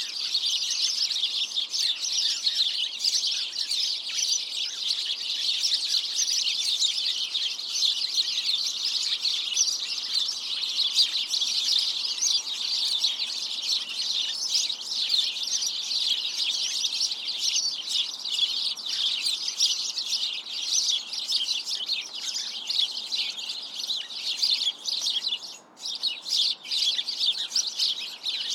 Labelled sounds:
House Sparrow (Passer domesticus)